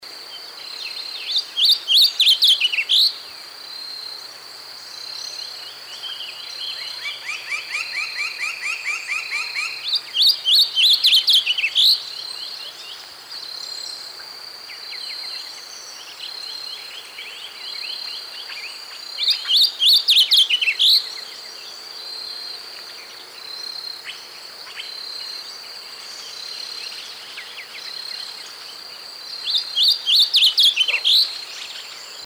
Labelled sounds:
Southern Yellowthroat (Geothlypis velata)
- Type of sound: song
- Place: Ubatuba, SP. Corcovado, Brazil
- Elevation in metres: 20
- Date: 1996-10-19 07:00
- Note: open area in humid forest